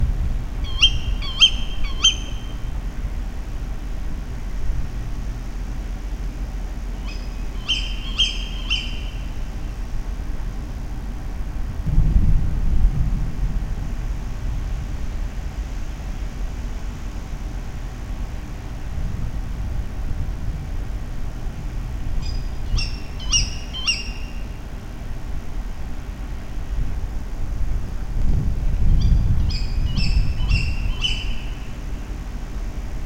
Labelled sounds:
Tawny Owl (Strix aluco)
- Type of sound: call
- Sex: female
- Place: Nationalparkzentrum Wattenmeer (near Cuxhaven), Niedersachsen, Germany
- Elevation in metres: 10
- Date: 2023-06-26 03:00
- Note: Similar to XC301739 and XC476807